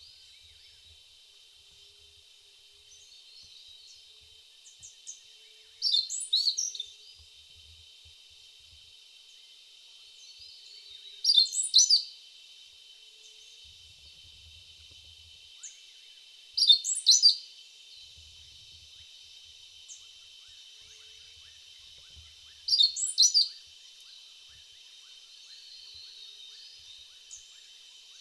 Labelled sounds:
Orange-billed Nightingale-Thrush (Catharus aurantiirostris)
- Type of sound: call